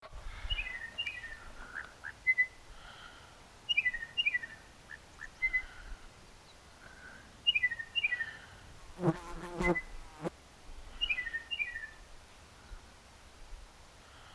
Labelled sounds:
Bokmakierie (Telophorus zeylonus)
- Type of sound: call
- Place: Praalhoek, Bloemfontein, Free State, South Africa
- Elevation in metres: 1400
- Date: 2019-06-25 10:30